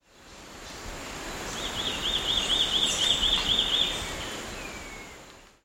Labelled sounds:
Lemon-chested Greenlet (Hylophilus thoracicus)
- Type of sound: song
- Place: Rio Grande forest reserve, Bolívar, Venezuela
- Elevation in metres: 160
- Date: 2011-04-24 00:00